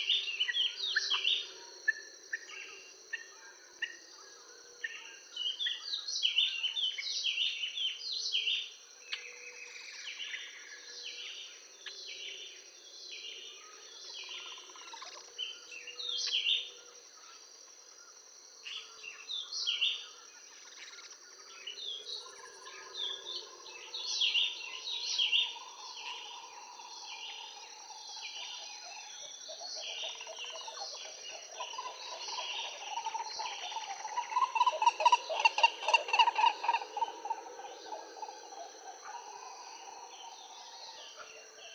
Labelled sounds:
Straight-billed Woodcreeper (Dendroplex picus)
- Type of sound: song